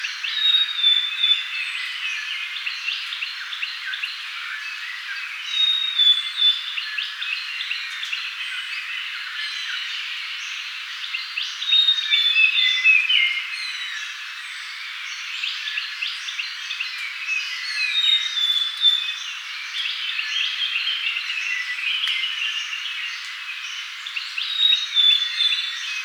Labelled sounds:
Swynnerton's Robin (Swynnertonia swynnertoni)
- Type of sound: song
- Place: Vikongwa camp and general area, Ndundulu, Udzungwa Mts, Tanzania
- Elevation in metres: 1385
- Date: 2018-11-02 05:55